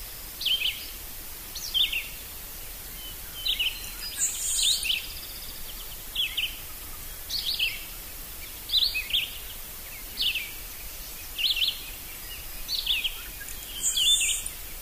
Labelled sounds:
Red-eyed Vireo (Vireo olivaceus)
- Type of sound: song